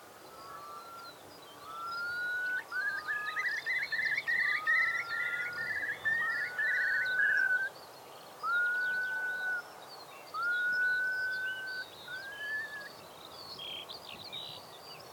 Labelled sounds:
Eurasian Curlew (Numenius arquata)
- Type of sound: song
- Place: Kalmthout, Antwerpen, Vlaanderen, Belgium
- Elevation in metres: 20
- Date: 2020-03-31 00:00